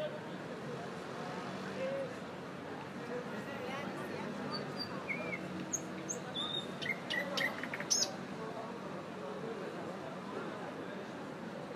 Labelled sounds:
Thrush Nightingale (Luscinia luscinia)
- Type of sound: song